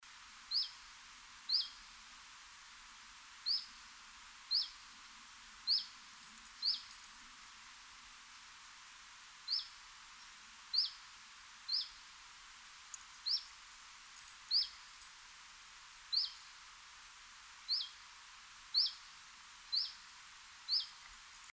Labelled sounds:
Common Chiffchaff (Phylloscopus collybita)
- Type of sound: call
- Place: Meadow Nannhofen, Oberbayern, Bayern, Germany
- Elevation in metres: 550
- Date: 2017-08-21 18:30